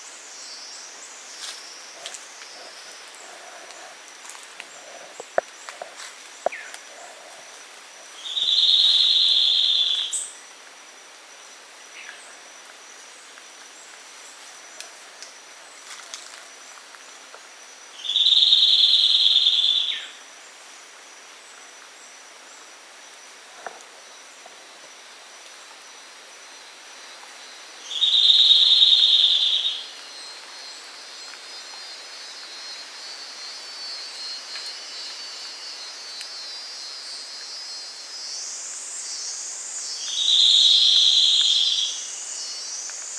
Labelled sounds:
Scalloped Antbird (Myrmoderus ruficauda)
- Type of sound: song